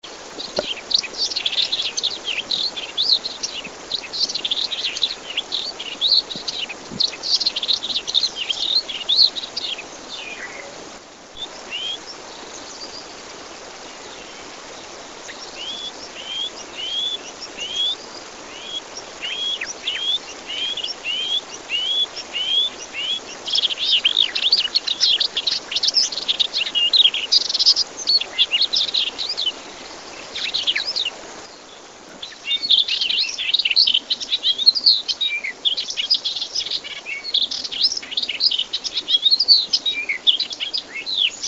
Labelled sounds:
Melodious Warbler (Hippolais polyglotta)
- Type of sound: song
- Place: Domaine du Rey, Lignairolles, France
- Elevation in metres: 225
- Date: 2008-05-19